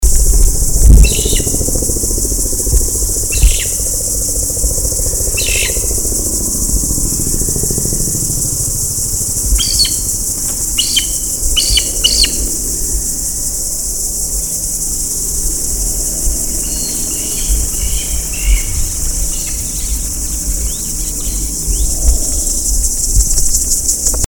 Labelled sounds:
Chestnut-eared Aracari (Pteroglossus castanotis)
- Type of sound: call
- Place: Puerto Canoas, Iguazú, Misiones, Argentina
- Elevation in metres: 220
- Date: 2005-01-24 09:30